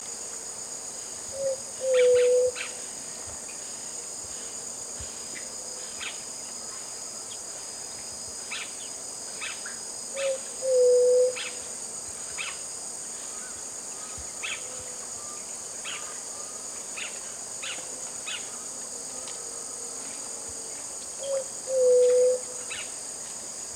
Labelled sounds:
White-tipped Dove (Leptotila verreauxi)
- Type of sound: ID certainty 100%. (Archiv. tape 376 side B track 35 seq. A)